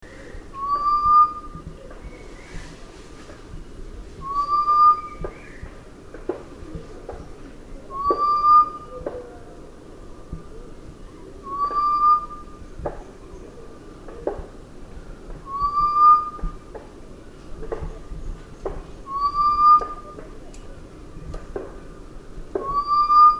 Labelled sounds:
Hill Partridge (Arborophila torqueola)
- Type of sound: song
- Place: Yingkiong, Arunachal Pradesh, India
- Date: 2006-03-24